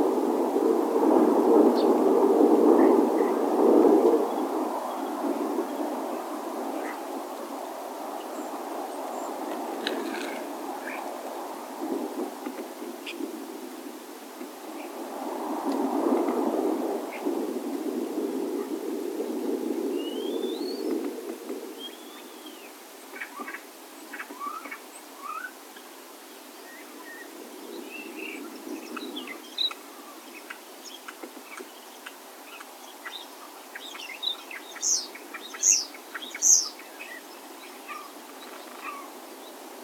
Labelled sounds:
Common Starling (Sturnus vulgaris)